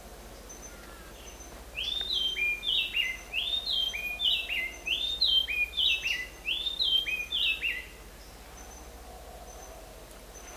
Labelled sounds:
Spot-breasted Wren (Pheugopedius maculipectus)
- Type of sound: song
- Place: Tikal National Park, old airstrip, Peten, Guatemala
- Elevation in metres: 240
- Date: 2016-12-18 07:00